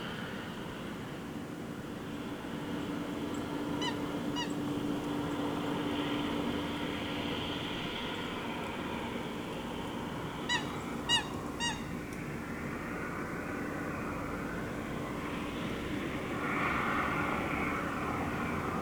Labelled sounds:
Eurasian Coot (Fulica atra)
- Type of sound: nocturnal flight call
- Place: Moeskroen, Henegouwen, Waals Gewest, Belgium
- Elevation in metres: 30
- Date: 2020-04-10 23:05